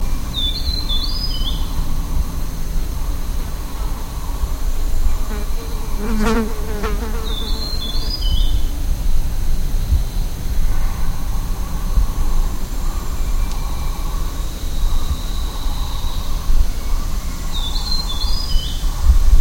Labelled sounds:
Huet's Fulvetta (Alcippe hueti)
- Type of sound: song
- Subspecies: hueti
- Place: Guangdong province, Nan Kun Shan, China
- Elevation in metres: 550
- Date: 2011-07-02